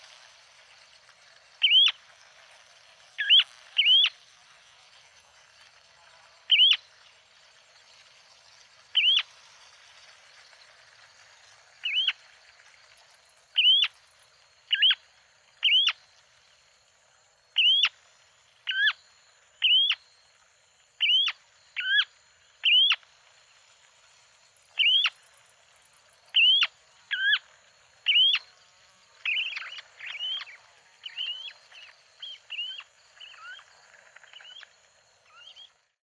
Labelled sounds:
Semipalmated Plover (Charadrius semipalmatus)
- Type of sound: call